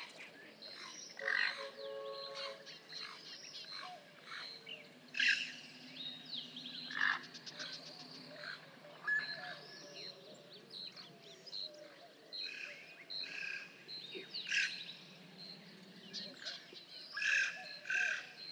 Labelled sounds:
Elegant Quail (Callipepla douglasii)